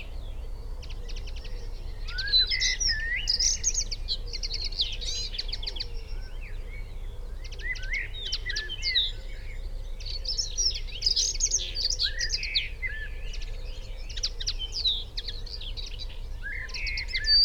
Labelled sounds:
Common Linnet (Linaria cannabina)